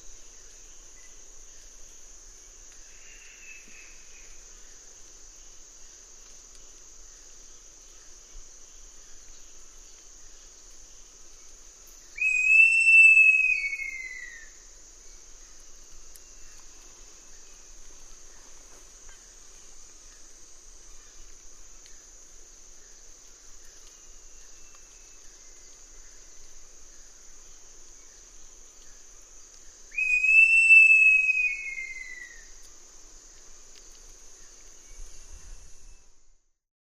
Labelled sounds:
Long-tailed Hawk (Urotriorchis macrourus)
- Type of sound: call